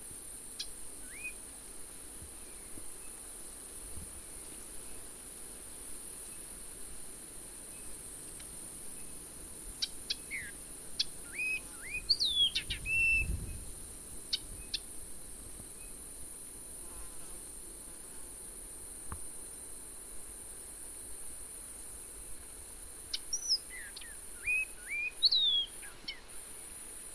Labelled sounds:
Mountain Yellow Warbler (Iduna similis)
- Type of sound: call, song
- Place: Bufumbira (near Bwanjebe), Wilaya ya Kisoro, Mkoa wa Magharibi, Uganda
- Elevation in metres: 2500
- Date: 2005-11-22 10:00